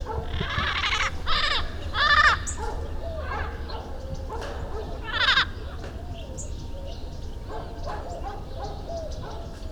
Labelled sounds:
Yellow-headed Amazon (Amazona oratrix)
- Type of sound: call, song
- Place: Oaxaca, San Augustin Etla, terreno de Golf, Mexico
- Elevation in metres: 1700
- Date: 2019-01-20 10:30